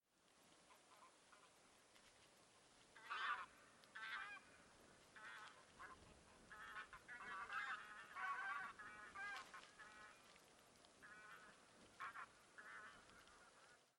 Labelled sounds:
Taiga Bean Goose (Anser fabalis)
- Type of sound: flight call
- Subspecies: fabalis
- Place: Hörby, Skåne län, Sweden
- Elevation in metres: 140
- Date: 2017-01-26 09:30
- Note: Flock of 10 birds. Visually confirmed 'fabalis'